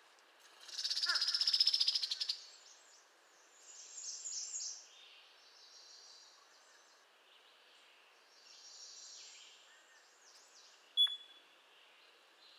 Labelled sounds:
Brown-headed Cowbird (Molothrus ater)